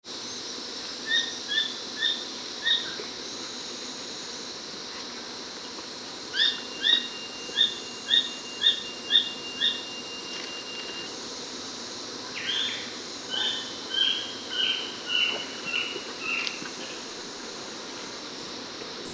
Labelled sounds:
Yellow-spotted Honeyeater (Meliphaga notata)
- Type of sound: Call
- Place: Julatten, Atherton Tableland Qld, Australia
- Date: 2011-12-23 15:11